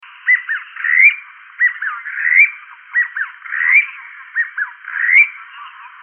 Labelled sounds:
Chinese Bamboo Partridge (Bambusicola thoracicus)
- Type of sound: song
- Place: Sanyang Zhen, Jingmen Shi, Hubei Sheng, China
- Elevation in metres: 120
- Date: 2021-07-23 19:14